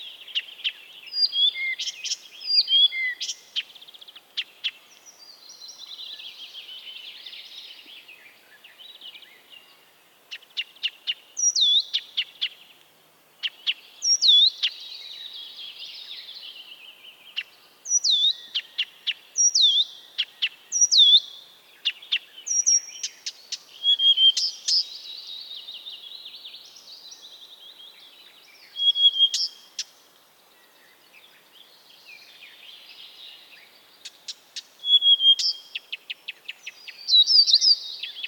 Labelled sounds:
Blyth's Reed Warbler (Acrocephalus dumetorum)
- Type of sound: song